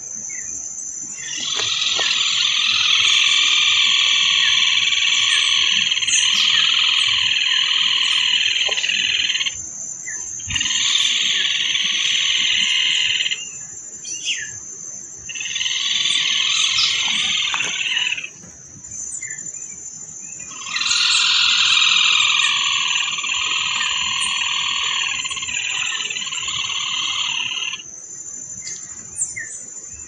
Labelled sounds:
White-throated Crake (Laterallus albigularis)
- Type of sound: song
- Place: El Descanso, km55, Valle de Anchicaya, Colombia
- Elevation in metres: 1300
- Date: 2020-12-11 17:00